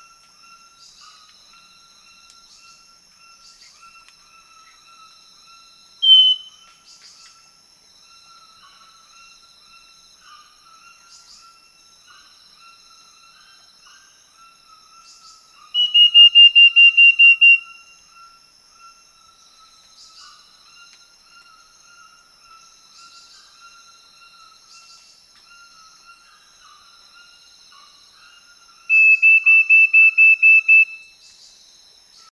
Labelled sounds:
Wing-banded Wren (Microcerculus bambla)
- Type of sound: song